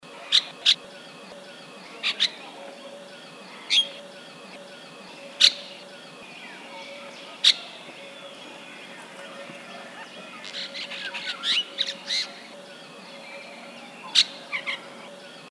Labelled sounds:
Chestnut-tailed Starling (Sturnia malabarica)
- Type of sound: call
- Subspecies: nemoricola
- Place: Prolay, Kouk Thlok Kraom, Cambodia
- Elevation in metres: 20
- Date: 2013-03-09 08:30